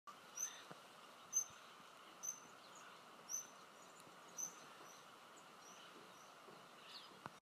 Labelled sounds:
Blue-throated Mountaingem (Lampornis clemenciae)
- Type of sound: call
- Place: Portal, Cochise County, Arizona, United States
- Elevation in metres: 1500
- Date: 2015-11-29 08:00
- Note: Loud chipping calls being given by an adult male just after chasing off another one from "his" feeder station. PISI calls only once, at very end